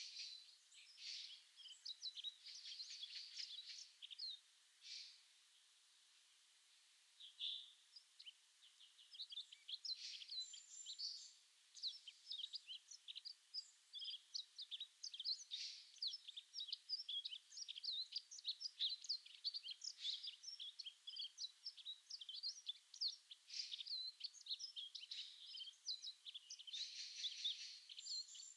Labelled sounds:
Yellow-throated Bunting (Emberiza elegans)
- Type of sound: song